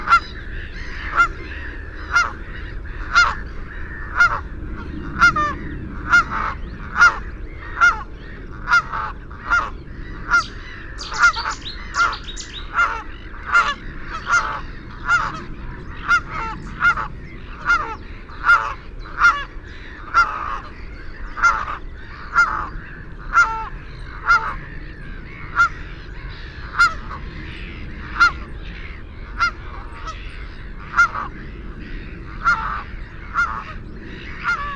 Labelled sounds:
Canada Goose (Branta canadensis)
- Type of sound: alarm call, call
- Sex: female, male
- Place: Fareham District, Hampshire, England, United Kingdom
- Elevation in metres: 0
- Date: 2014-03-29 06:19
- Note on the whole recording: Canada goose soundscape ... not filtered ... parabolic ... noisy background ... suffering from hearing loss so no balance soundwise at all